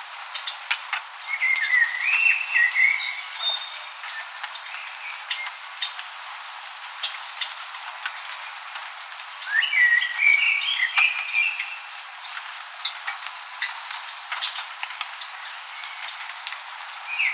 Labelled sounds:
Common Blackbird (Turdus merula)
- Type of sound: song